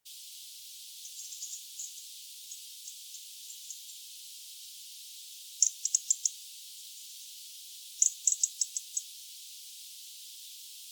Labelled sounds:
European Robin (Erithacus rubecula)
- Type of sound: call
- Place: Augsburg, Siebentischwald, Siebenbrunner Quellflur (north), Germany
- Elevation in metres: 490
- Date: 2012-12-24 15:00
- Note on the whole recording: "ticking call" -- in mixed forest at a 'little heath under care' - sound was trapped ...habi: '7-que.North hl.aben'